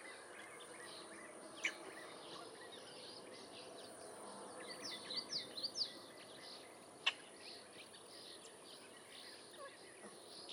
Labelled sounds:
Great-tailed Grackle (Quiscalus mexicanus)